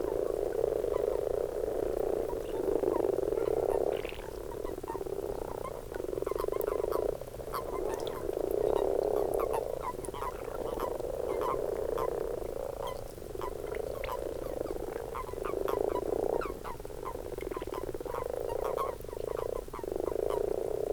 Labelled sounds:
Common Frog (Rana temporaria)
- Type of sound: advertisement call